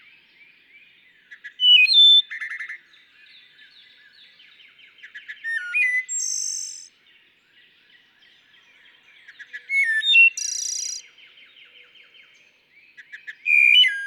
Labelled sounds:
Wood Thrush (Hylocichla mustelina)
- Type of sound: dawn song